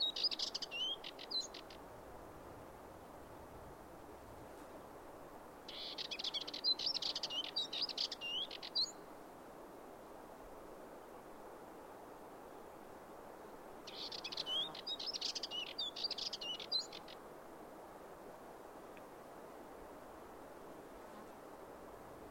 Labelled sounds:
Subalpine Warbler (Sylvia cantillans)
- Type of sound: song